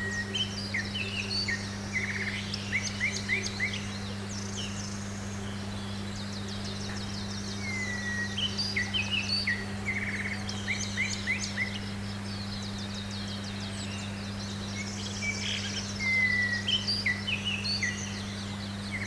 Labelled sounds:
White-throated Rock Thrush (Monticola gularis)
- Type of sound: song